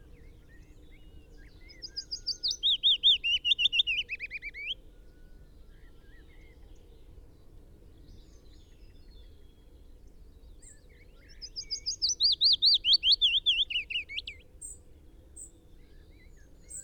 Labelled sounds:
Willow Warbler (Phylloscopus trochilus)
- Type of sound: song